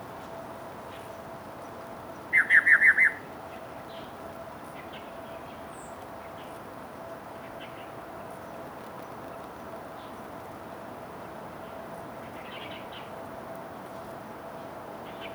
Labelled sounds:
Taiwan Scimitar Babbler (Pomatorhinus musicus)
- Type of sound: song
- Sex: male
- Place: 宏南里, 楠梓區, 高雄市, Taiwan
- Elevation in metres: 160
- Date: 2024-02-13 08:03